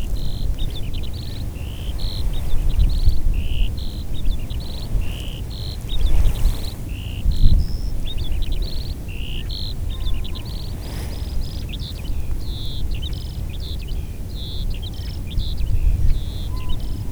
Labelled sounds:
Eurasian Skylark (Alauda arvensis)
- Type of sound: song